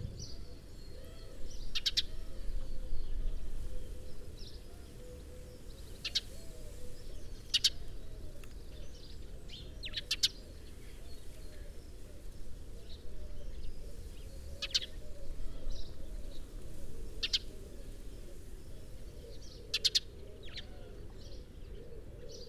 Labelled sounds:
Eurasian Tree Sparrow (Passer montanus)
- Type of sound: call